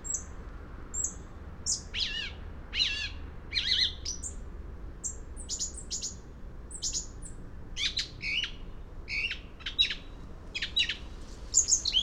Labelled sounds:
Song Thrush (Turdus philomelos)
- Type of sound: song